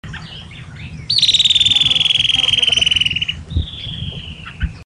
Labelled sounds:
Streak-headed Woodcreeper (Lepidocolaptes souleyetii)
- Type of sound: Call
- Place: Bosque de Pómac, north of Chiclayo, Lambayeque, Peru
- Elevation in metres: 70
- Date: 2007-04-13 11:00